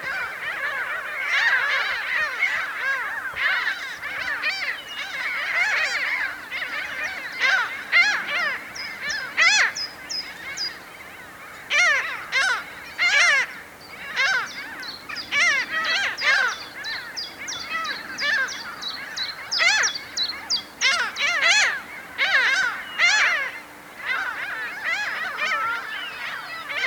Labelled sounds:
Mediterranean Gull (Ichthyaetus melanocephalus)
- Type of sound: flight call